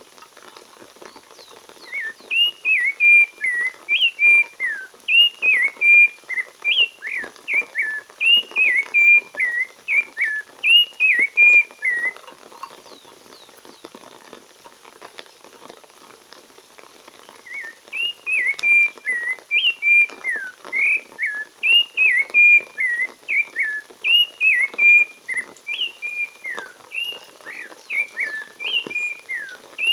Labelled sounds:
Rufous-bellied Thrush (Turdus rufiventris)
- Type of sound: song